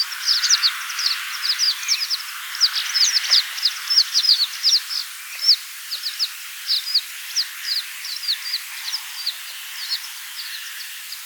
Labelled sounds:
Western Yellow Wagtail (Motacilla flava)
- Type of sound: flight call
- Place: Hyères, Var, Provence-Alpes-Côte d'Azur, France
- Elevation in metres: 0
- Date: 2017-04-26 18:30